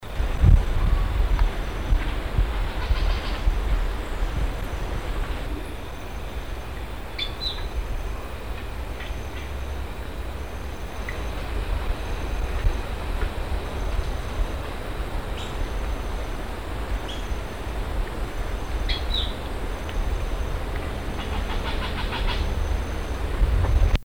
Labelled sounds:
Sooty Ant Tanager (Habia gutturalis)
- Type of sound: call
- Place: Estacion La Pradera (parte alta), Municipio Don Matias, Antioquia, Colombia
- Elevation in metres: 1550
- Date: 2000-06-19 10:41